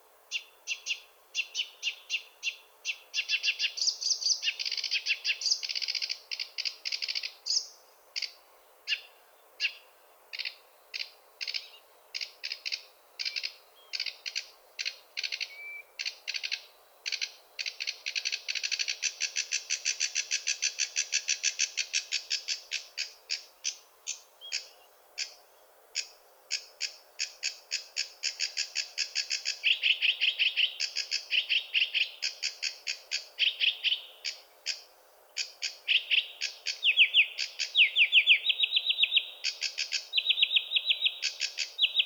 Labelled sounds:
Sedge Warbler (Acrocephalus schoenobaenus)
- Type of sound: song